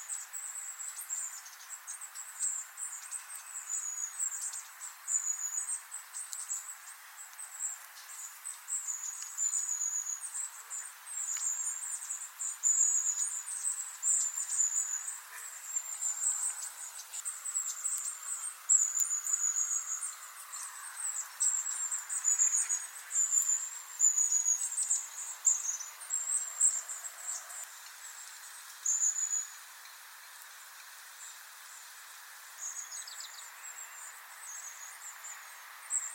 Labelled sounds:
Long-tailed Tit (Aegithalos caudatus)
- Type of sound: flight call